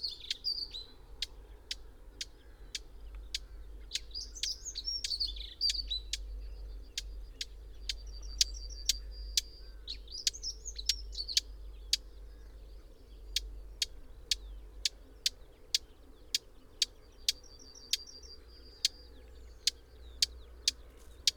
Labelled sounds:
Lesser Whitethroat (Curruca curruca)
- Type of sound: call